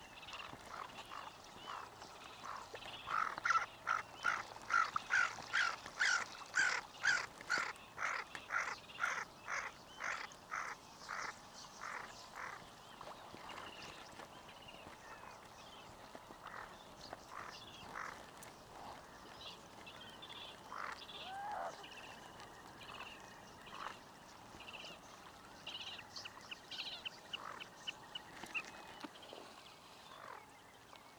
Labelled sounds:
Tufted Duck (Aythya fuligula)
- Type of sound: call
- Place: Reykhólar, Westfjords Region, Iceland
- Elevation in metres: 10
- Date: 2018-07-19 05:00